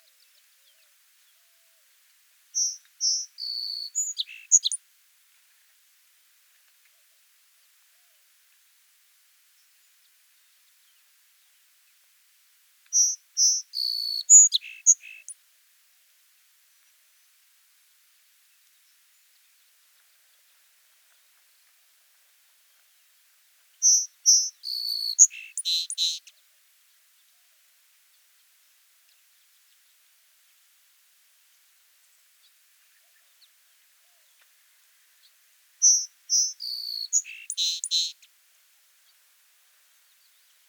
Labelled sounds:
Song Sparrow (Melospiza melodia)
- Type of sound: song
- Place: Topolobampo, Ahome, Sinaloa, Mexico
- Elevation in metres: 40
- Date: 2020-06-17 07:00